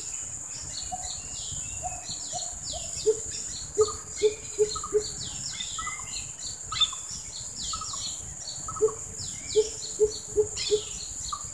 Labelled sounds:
Lesser Coucal (Centropus bengalensis)
- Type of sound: call